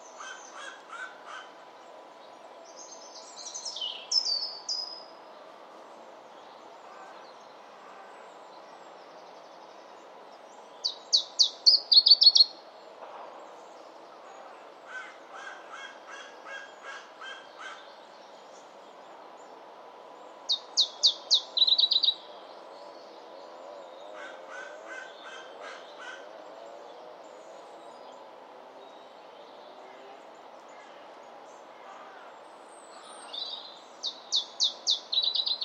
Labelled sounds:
Iberian Chiffchaff (Phylloscopus ibericus)
- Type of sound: song